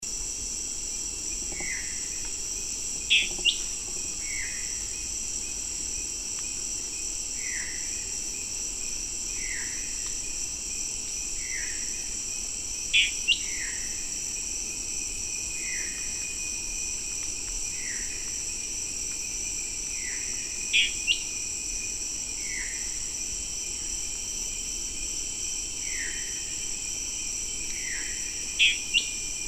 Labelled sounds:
Dwarf Tyrant-Manakin (Tyranneutes stolzmanni)
- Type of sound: song
- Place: Parque Nacional da Amazônia, Brazil
- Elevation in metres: 90
- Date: 2000-09-04 09:26
- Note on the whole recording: transitional forest beside igarapé